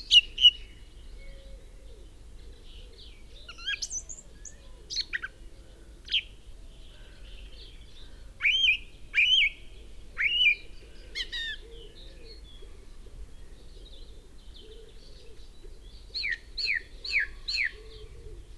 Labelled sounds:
Song Thrush (Turdus philomelos)
- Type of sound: song